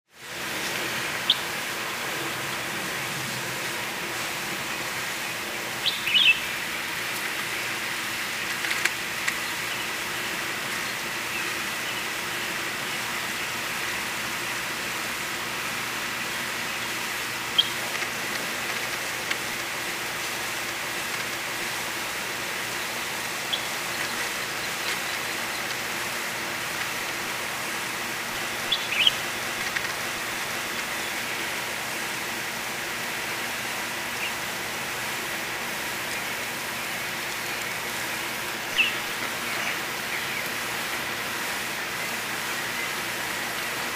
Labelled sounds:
Red-whiskered Bulbul (Pycnonotus jocosus)
- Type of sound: call, song
- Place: Kendallwood Neighborhood, Miami-Dade County, Florida, United States
- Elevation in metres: 0
- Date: 2016-04-23 15:19